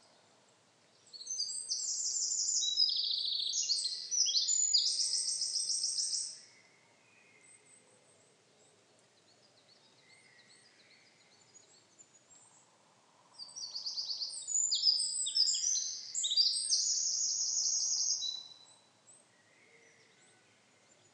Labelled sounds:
Eurasian Wren (Troglodytes troglodytes)
- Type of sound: song